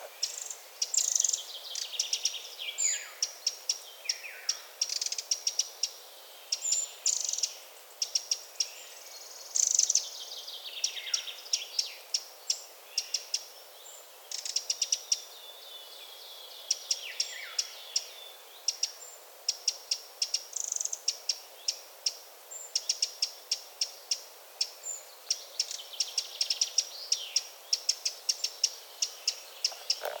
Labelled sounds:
Eurasian Wren (Troglodytes troglodytes)
- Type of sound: alarm call
- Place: Anché, Vienne, Nouvelle-Aquitaine, France
- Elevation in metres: 120
- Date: 2020-05-06 15:40